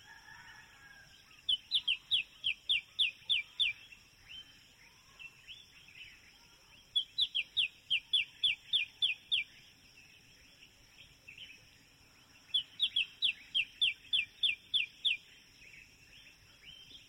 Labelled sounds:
Splendid Sunbird (Cinnyris coccinigastrus)
- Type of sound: song